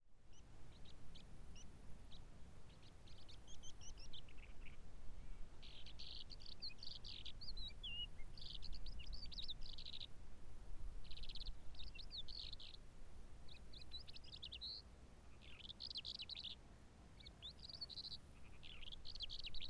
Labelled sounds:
Mediterranean Short-toed Lark (Alaudala rufescens)
- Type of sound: dawn song, song
- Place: Campo de Belchite (near Belchite), Zaragoza, Aragón, Spain
- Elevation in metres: 260
- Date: 2023-06-17 08:30
- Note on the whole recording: flight song; filters used: fade-in, fade-out